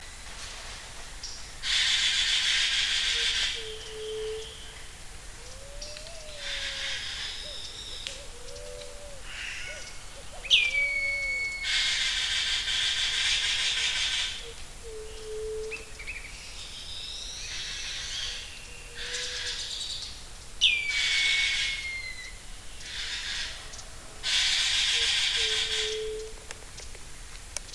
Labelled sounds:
San Blas Jay (Cyanocorax sanblasianus)
- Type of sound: call
- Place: Barranca el Choncho, Jalisco, Mexico
- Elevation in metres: 200
- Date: 2002-03-29 08:30
- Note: ID certainty 100%. (Archiv. tape 143 side B track 29 seq. A)